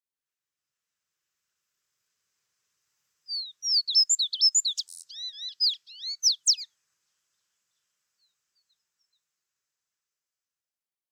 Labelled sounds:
Ruddy-breasted Seedeater (Sporophila minuta)
- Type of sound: song
- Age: adult
- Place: Santa Fe, Tapachula, Chiapas, Mexico
- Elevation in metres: 10
- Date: 2013-08-03 17:00
- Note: One song